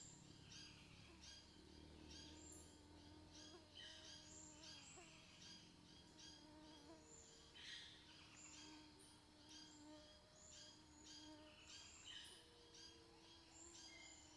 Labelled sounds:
Green Hermit (Phaethornis guy)
- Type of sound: call